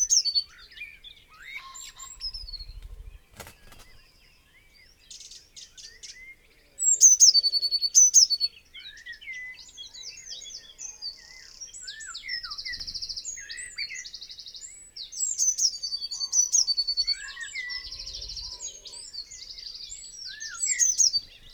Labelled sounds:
Eurasian Blue Tit (Cyanistes caeruleus)
- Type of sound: call